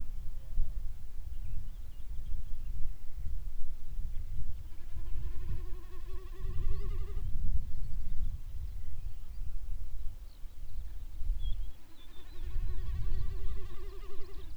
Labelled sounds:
Common Snipe (Gallinago gallinago)
- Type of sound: duet, song
- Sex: male
- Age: adult
- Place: Escampadouro, Angra do Heroísmo, Azores, Portugal
- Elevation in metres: 500
- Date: 2022-06-03 10:42